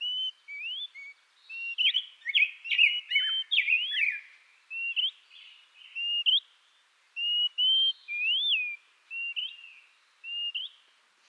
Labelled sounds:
Greater Pewee (Contopus pertinax)